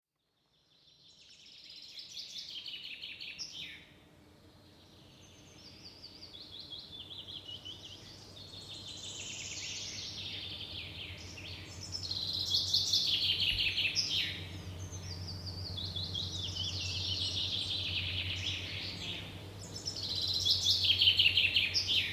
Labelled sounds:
Common Chaffinch (Fringilla coelebs)
- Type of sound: song
- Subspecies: coelebs
- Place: Vehmaa, Vakka-Suomi, Finland
- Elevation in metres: 30
- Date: 2007-06-25 06:00